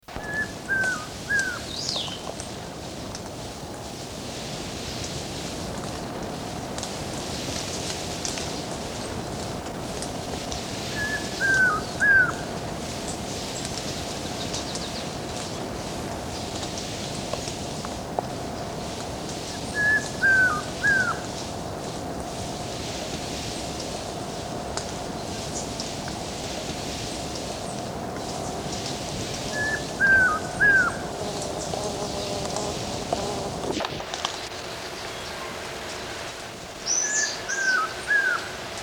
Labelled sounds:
Chestnut-crowned Antpitta (Grallaria ruficapilla)
- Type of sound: song
- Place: Utuana, near Sozoranga, Loja, Ecuador
- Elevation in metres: 2500
- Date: 1991-02-05
- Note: Previously published on AVoCet as AV10227. Certainty: 100%. ID determined by: not specifically indicated; recordist normally sees birds recorded and indicates if any question; matches XC cuts. GPS: xeno-canto